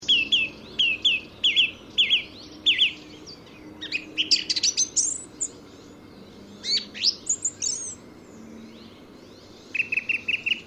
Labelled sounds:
Song Thrush (Turdus philomelos)
- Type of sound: song
- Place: Torrent de Masquefa, Spain
- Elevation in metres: 180
- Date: 2015-04-12 08:35